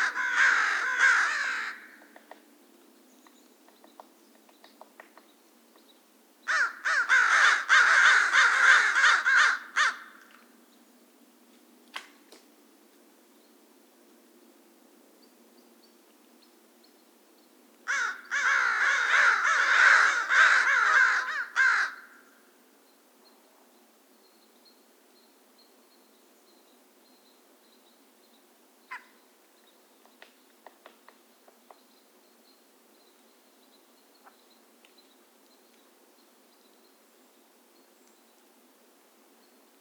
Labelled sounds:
American Crow (Corvus brachyrhynchos)
- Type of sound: call